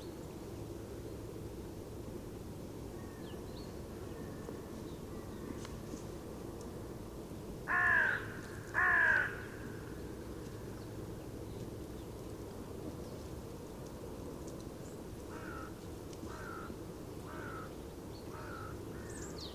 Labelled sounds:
Carrion Crow (Corvus corone)
- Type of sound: call